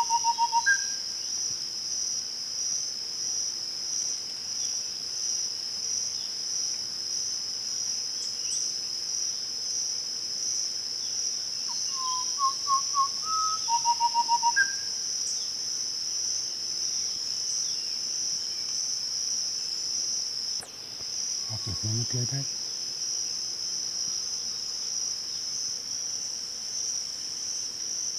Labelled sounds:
Rufous-and-white Wren (Thryophilus rufalbus)
- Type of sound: song